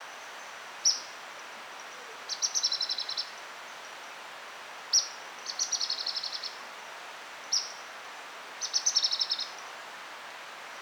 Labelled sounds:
Orange-bellied Euphonia (Euphonia xanthogaster)
- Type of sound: call
- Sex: male
- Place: Reserva Natural río Ñambí, Vereda el Barro, Altaquer, Barbacoas, Nariño., Colombia
- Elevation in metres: 1300
- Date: 2014-01-23 10:44
- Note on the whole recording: Calls from a male singing near to Cabaña. Distance: 15 m to mic. ID accurancy: 100%. Habitat: Low montane rain forest. Code: NAMBI _1376. TASCAM DR 100 MKII with Sennheiser ME 66